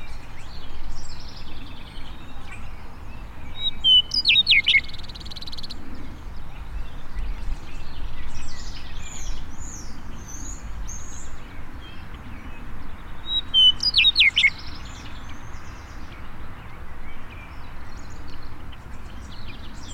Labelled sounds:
Western Meadowlark (Sturnella neglecta)
- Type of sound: song